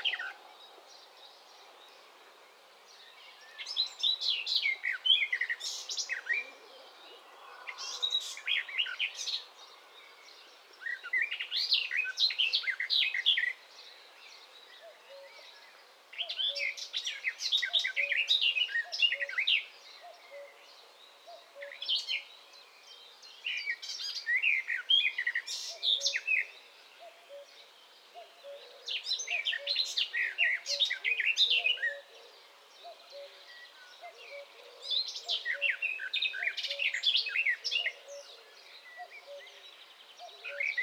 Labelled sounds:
Garden Warbler (Sylvia borin)
- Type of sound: song